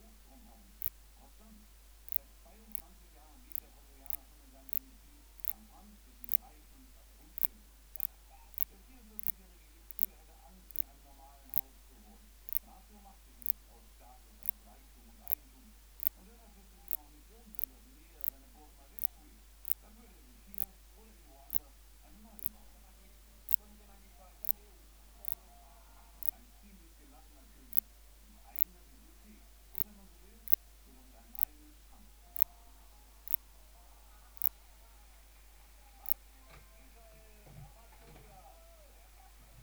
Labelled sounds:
Mediterranean Katydid (Phaneroptera nana)
- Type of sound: calling song